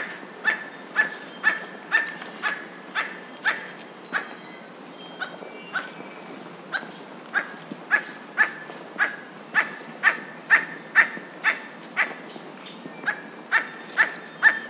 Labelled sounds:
Emerald Toucanet (Aulacorhynchus prasinus)
- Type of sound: song